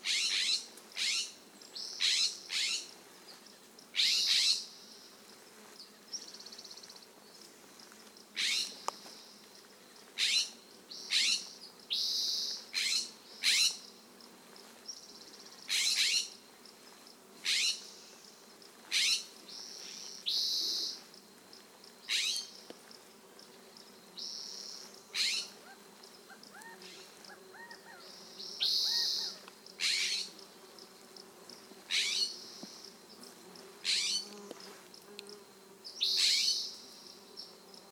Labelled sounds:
California Scrub Jay (Aphelocoma californica)
- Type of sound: call